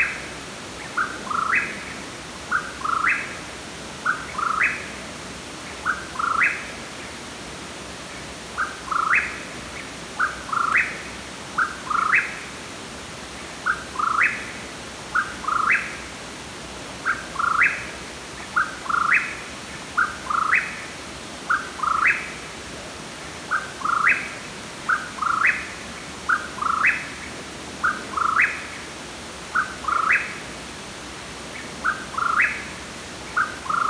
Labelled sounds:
Mexican Whip-poor-will (Antrostomus arizonae)
- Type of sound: song